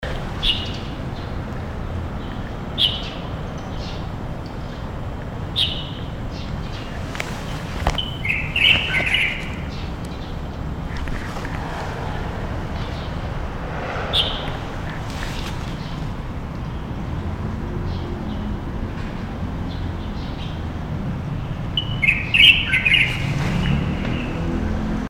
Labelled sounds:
Light-vented Bulbul (Pycnonotus sinensis)
- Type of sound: song
- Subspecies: formosae
- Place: National Taiwan Normal University Library, Taipei, Taiwan
- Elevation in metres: 10
- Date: 2008-03-13